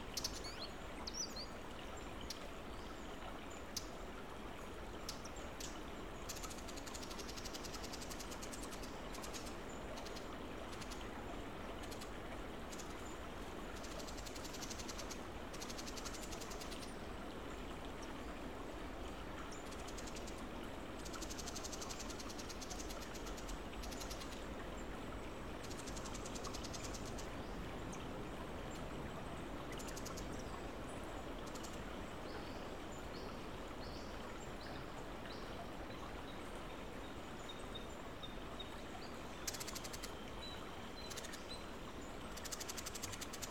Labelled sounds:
Yellow-throated Scrubwren (Neosericornis citreogularis)
- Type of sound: alarm call, call
- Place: Royal National Park, New South Wales, Australia
- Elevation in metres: 50
- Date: 2014-02-24 19:30
- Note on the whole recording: Starts further away, then comes very close to the microphone and is soon joined by another Scrubwren. These are mainly the harsh alarm calls of the species. They called and flew around my microphone for around 5 minutes. Recorded by the hacking river, during an overnight recording session (which do not work this time for some reason) and microphone had only been left for about 15 minutes before these birds starting calling. Microphone was left on a branch. about 1 metre off from the ground and the birds flew onto the branch and starting calling. I was not there at the time of recording